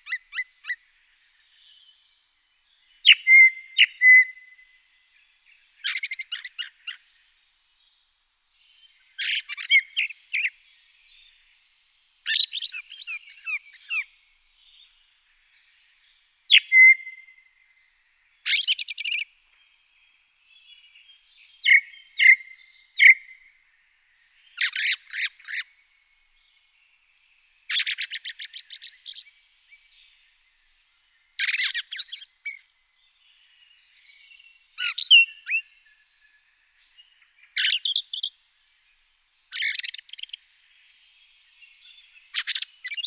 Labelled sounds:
Ring Ouzel (Turdus torquatus)
- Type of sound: song